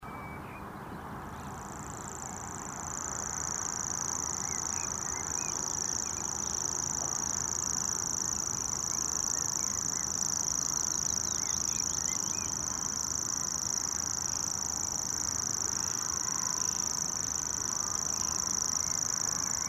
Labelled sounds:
Common Grasshopper Warbler (Locustella naevia)
- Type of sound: song
- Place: Arcot Pond, Northumberland, United Kingdom
- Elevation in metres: 64
- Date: 2011-04-24 20:30